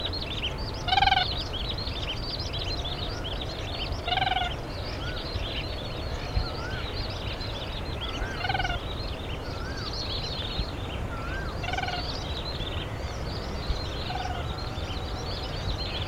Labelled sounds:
Siberian Crane (Leucogeranus leucogeranus)
- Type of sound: flight call
- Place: Mai Po Nature Reserve, New Territories, Hong Kong, China
- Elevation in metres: 0
- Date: 2017-03-13 11:00
- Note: Vagrant adult present since December 2016